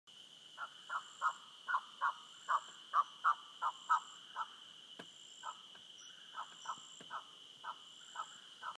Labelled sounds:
Chuck-will's-widow (Antrostomus carolinensis)
- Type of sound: alarm call
- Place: Sylvester, Worth County, Georgia, United States
- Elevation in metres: 90
- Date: 2015-06-14 20:00
- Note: Such a cool close encounter!!! Flushed 2 ads. from a pinestraw-covered area under a low-hanging oak branch. One flew into cover and did not reappear. The other began a series of short grunts or growls, and flying around in tight circles around me -- even hovering in front of me at only 10 feet away or so! It would perch in the wide open and grunt, then go down to the ground to do the same. I quickly scanned the area where they came from before retreating to leave them be -- did not see any eggs or young but, then again, they could have been well-camouflaged if present and invisible to me